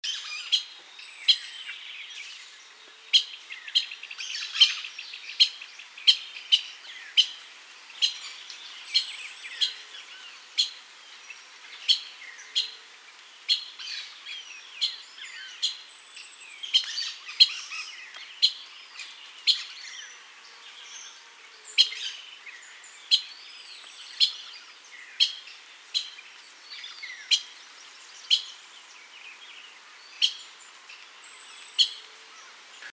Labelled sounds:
White-lined Tanager (Tachyphonus rufus)
- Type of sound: call
- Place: Palmeiras, Chapada Diamantina, Bahia., Brazil
- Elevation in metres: 750
- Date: 2001-11-21 06:38